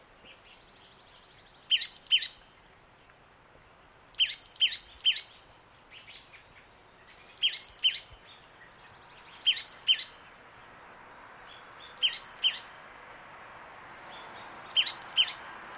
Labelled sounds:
Oak Titmouse (Baeolophus inornatus)
- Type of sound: song
- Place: Partrick, Napa County, California, United States
- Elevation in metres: 200
- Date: 2017-02-25 08:00